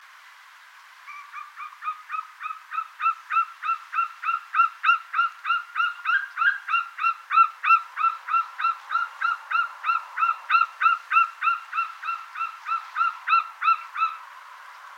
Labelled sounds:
Golden Eagle (Aquila chrysaetos)
- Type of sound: song
- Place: Straumsbukta, Norway
- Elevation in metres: 20
- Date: 2016-03-21 08:30
- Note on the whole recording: H5 Telinga stereo